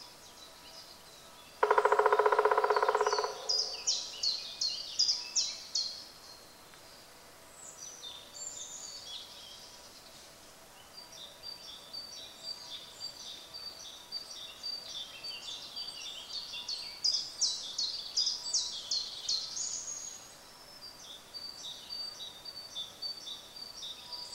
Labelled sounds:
Black Woodpecker (Dryocopus martius)